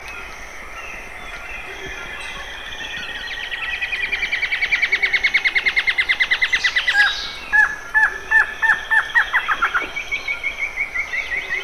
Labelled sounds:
White-flanked Antwren (Myrmotherula axillaris)
- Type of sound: song
- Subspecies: axillaris
- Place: Lower Rio Caura area, Bolivar, Venezuela
- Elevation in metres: 50
- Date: 1997-03-24 07:00
- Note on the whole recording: ID certainty 100%. (Archiv. tape 56 side B track 26 seq. A)